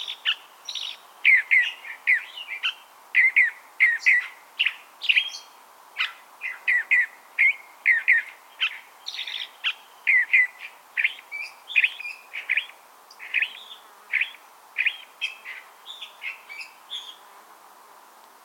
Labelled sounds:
California Thrasher (Toxostoma redivivum)
- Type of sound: song